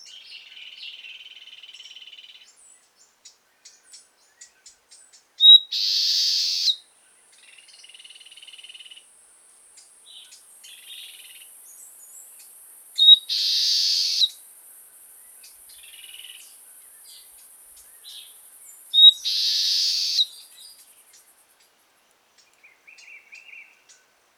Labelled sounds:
Ochre-rumped Antbird (Drymophila ochropyga)
- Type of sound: song